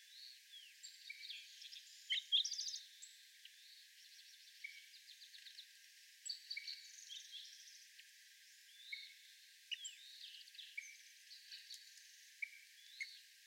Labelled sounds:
Ash-throated Flycatcher (Myiarchus cinerascens)